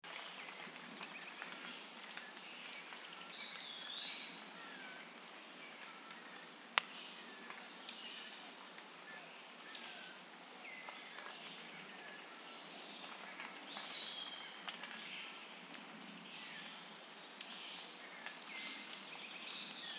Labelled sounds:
Ovenbird (Seiurus aurocapilla)
- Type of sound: alarm call
- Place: Timber Crest Rd, Nashville, Brown County, Indiana, United States
- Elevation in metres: 240
- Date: 2017-07-06 07:17
- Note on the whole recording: Alarm calls, presumably from a pair, with a nearby fledgling